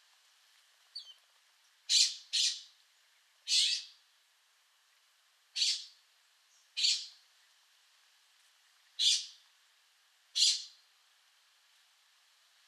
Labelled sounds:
Woodhouse's Scrub Jay (Aphelocoma woodhouseii)